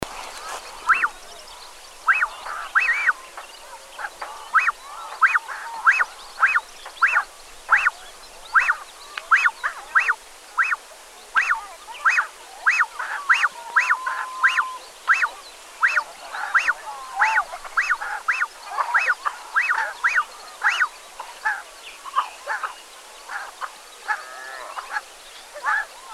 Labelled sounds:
Blue-winged Goose (Cyanochen cyanoptera)
- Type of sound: call
- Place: Jemma Valley, Amhara, Ethiopia
- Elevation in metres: 1500
- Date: 2011-10-31 16:53